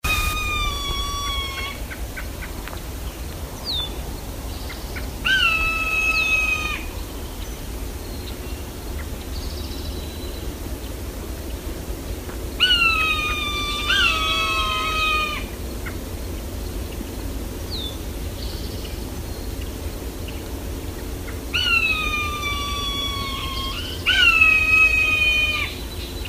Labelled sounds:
Swainson's Hawk (Buteo swainsoni)
- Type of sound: alarm call, call
- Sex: female, male
- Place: Mason Valley Wildlife Management Area, Lyon County, Nevada, United States
- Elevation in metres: 1300
- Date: 2016-07-05 08:00
- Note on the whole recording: Pair, the presumed female (based on much larger size) calling while flying around me in circles, the presumed male with the more quavering call (definitely heard at 0:21, 0:33 and 0:42) was perched in a huge, dense cottonwood about 50' above me. Both birds were dark morph. Later saw one of them carrying food but never confirmed breeding and couldn't find a nest in the original tree where I detected them. They definitely appeared to be alarmed by my proximity though